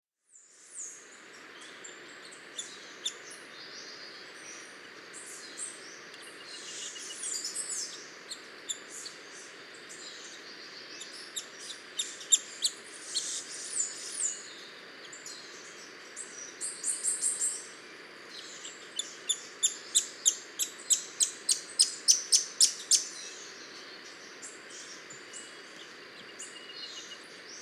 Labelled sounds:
Scaly-throated Foliage-gleaner (Anabacerthia variegaticeps)
- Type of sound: song
- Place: Tapantí NP, Cartago, Costa Rica
- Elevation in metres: 1250
- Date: 2010-03-17 08:20
- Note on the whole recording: (Background: Bananaquit, Common Bush Tanager)